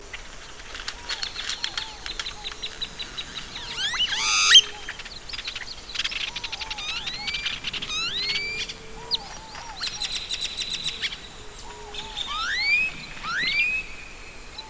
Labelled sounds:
Great-tailed Grackle (Quiscalus mexicanus)
- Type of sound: ID certainty 100%. (Archiv. tape 104 side B track 57 seq. A)